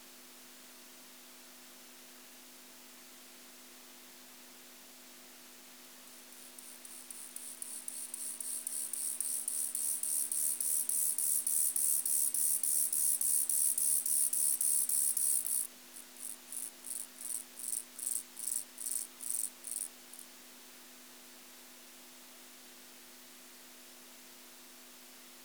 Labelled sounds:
Chorthippus mollis
- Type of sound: calling song